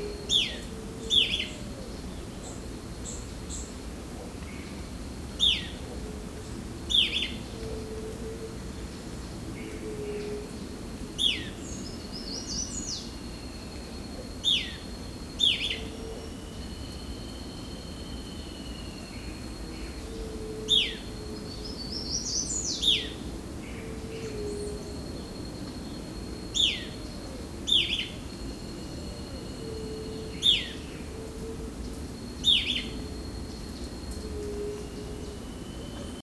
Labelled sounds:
Euler's Flycatcher (Lathrotriccus euleri)
- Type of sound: song